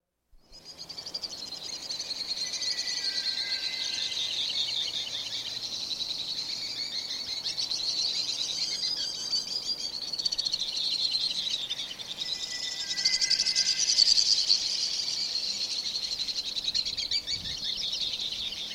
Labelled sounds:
White-throated Swift (Aeronautes saxatalis)
- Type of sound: flight call
- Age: adult
- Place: Electric City, Grant County, Washington, United States
- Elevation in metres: 550
- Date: 1995-05-07 09:00